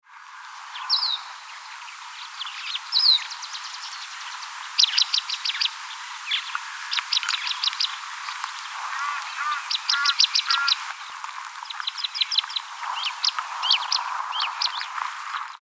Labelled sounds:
African Pipit (Anthus cinnamomeus)
- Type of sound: call
- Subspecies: lacuum
- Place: Narok County, Kenya
- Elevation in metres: 1800
- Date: 2017-03-23 08:00